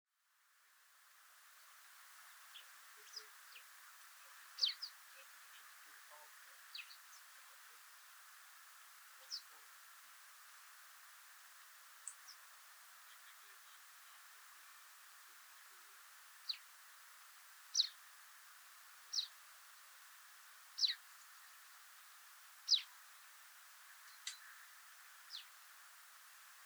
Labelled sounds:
Tawny Pipit (Anthus campestris)
- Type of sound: flight call
- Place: Telpost Vogelwacht Uden (near Schaijk), Landerd, Noord-Brabant, Netherlands
- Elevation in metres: 20
- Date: 2021-08-31 08:08